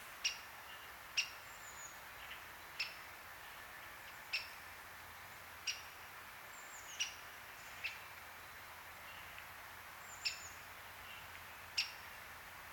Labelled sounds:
Great Spotted Woodpecker (Dendrocopos major)
- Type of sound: call
- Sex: male
- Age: adult
- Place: Thugny-Trugny, Ardennes, Grand Est, France
- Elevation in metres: 80
- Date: 2021-03-18 12:00